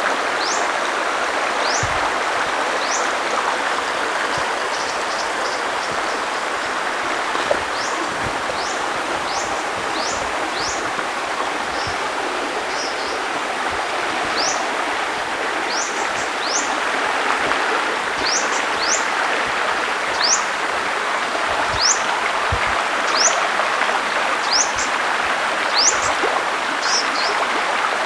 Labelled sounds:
Magnificent Sunbird (Aethopyga magnifica)
- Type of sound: song